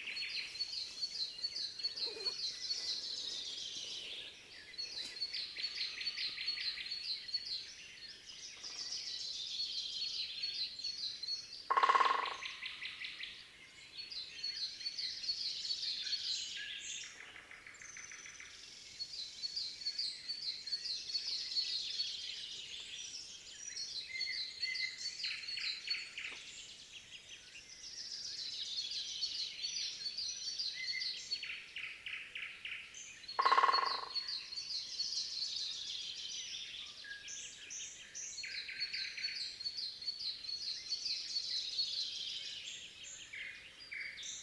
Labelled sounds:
Great Spotted Woodpecker (Dendrocopos major)
- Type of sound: drumming